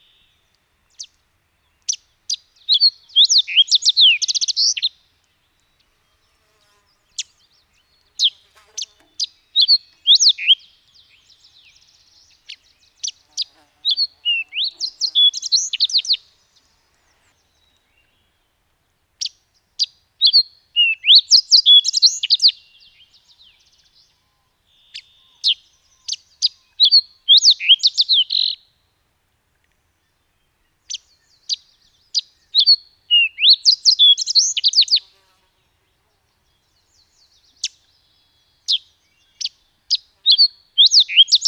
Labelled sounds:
Sooty Fox Sparrow (Passerella unalaschcensis)
- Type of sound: song